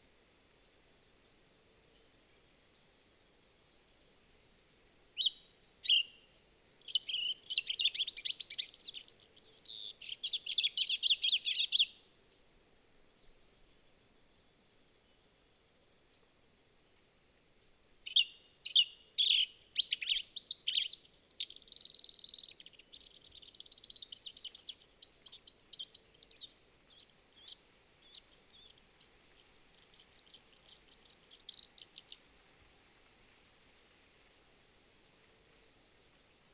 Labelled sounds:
Yellow-legged Thrush (Turdus flavipes)
- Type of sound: song